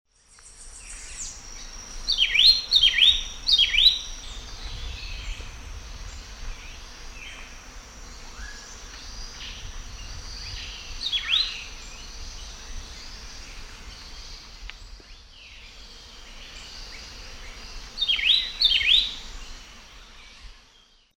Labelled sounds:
Speckle-breasted Wren (Pheugopedius sclateri)
- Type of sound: song
- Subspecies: paucimaculatus
- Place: Guayas: Cerro Blanco, Ecuador
- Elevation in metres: 50
- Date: 2001-02-20